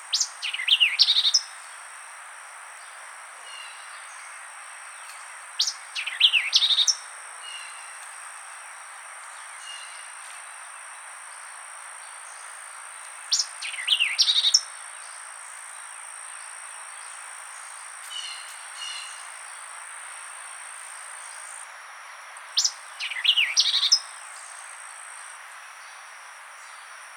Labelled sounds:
White-eyed Vireo (Vireo griseus)
- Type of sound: song